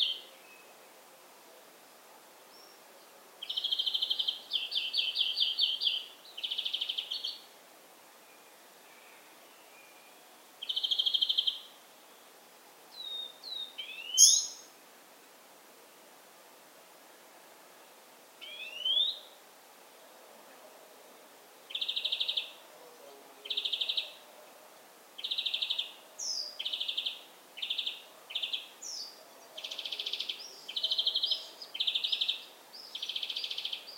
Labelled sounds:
European Greenfinch (Chloris chloris)
- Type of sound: song